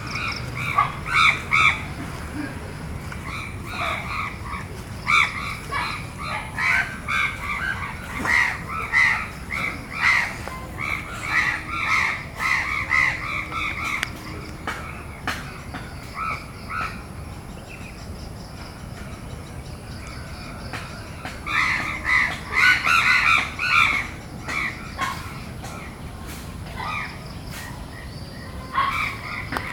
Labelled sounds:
House Crow (Corvus splendens)
- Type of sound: call